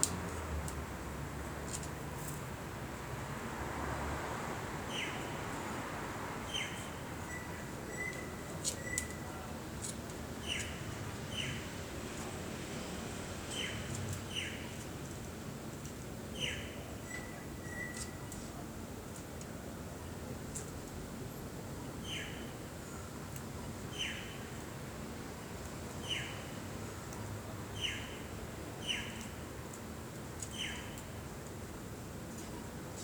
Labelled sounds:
Australian White Ibis (Threskiornis molucca)
- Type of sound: call